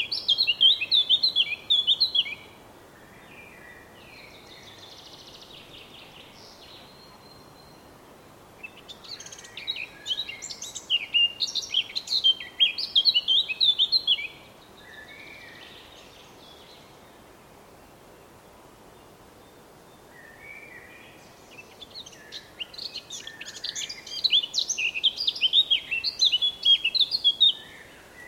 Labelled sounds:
Eurasian Blackcap (Sylvia atricapilla)